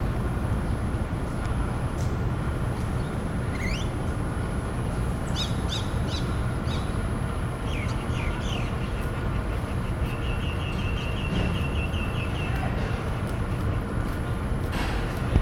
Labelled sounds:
Common Myna (Acridotheres tristis)
- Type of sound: call, flight call, song
- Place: 台灣大學校總區, Taiwan
- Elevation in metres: 10
- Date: 2022-07-07 11:09